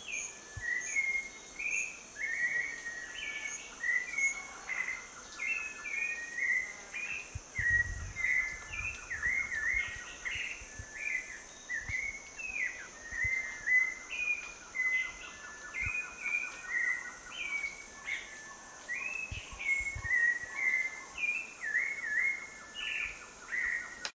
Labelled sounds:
Cocoa Thrush (Turdus fumigatus)
- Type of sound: song